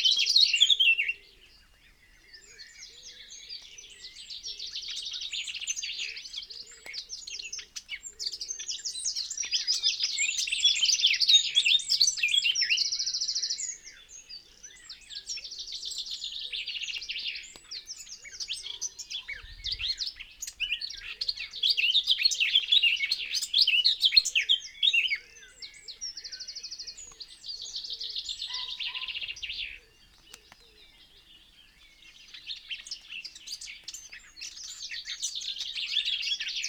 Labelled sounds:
Eurasian Blackcap (Sylvia atricapilla)
- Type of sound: song